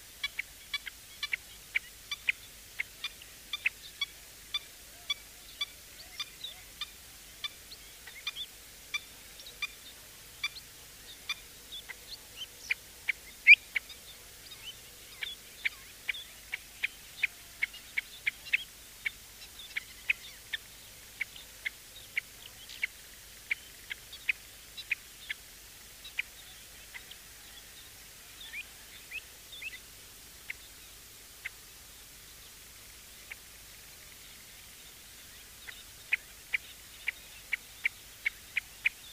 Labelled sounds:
Pied Avocet (Recurvirostra avosetta)
- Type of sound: call